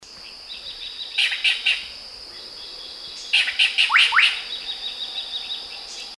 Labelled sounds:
Yellow-breasted Boubou (Laniarius atroflavus)
- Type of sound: call, song
- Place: Cameroon Mount Oku, Bamenda Highlands, Cameroon
- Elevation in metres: 2300
- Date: 2012-04-05